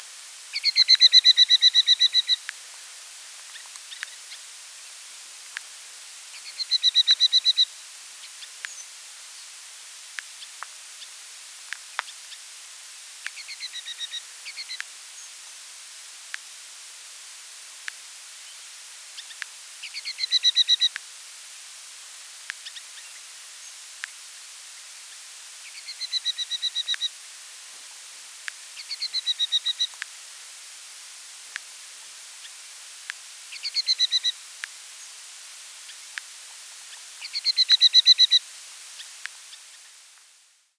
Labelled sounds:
Karoo Eremomela (Eremomela gregalis)
- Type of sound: call
- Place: Aardvark Kloof, South Africa
- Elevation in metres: 950
- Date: 2017-11-14 06:30